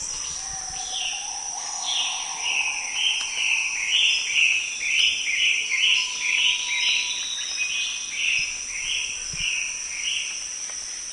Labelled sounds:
Yellow-bellied Bulbul (Alophoixus phaeocephalus)
- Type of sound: song
- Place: Tabin Wildlife Preserve, Lahad Datu, Sabah, Malaysia
- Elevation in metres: 280
- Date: 2013-08-24 09:30